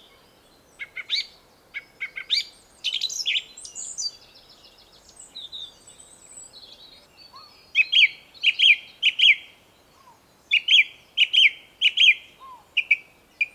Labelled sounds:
Song Thrush (Turdus philomelos)